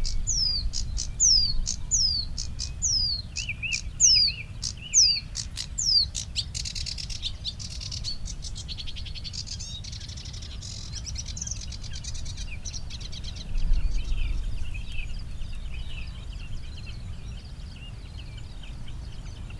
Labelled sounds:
Sedge Warbler (Acrocephalus schoenobaenus)
- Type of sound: song